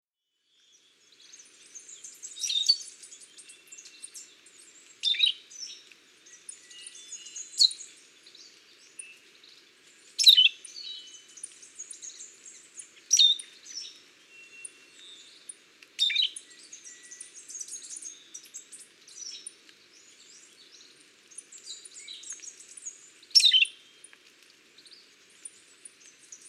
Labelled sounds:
Large-footed Finch (Pezopetes capitalis)
- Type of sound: song
- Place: Providencia road, Cerro de la Muerte, San José, Costa Rica
- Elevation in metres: 2700
- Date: 2010-03-19 05:30
- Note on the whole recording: (Background: Black-billed Nightingale Thrush)